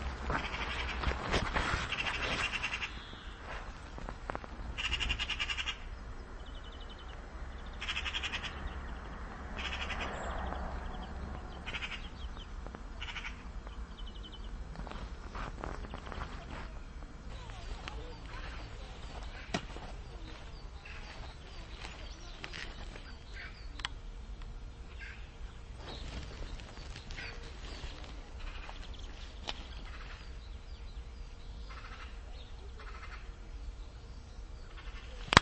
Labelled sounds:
Eurasian Magpie (Pica pica)
- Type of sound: call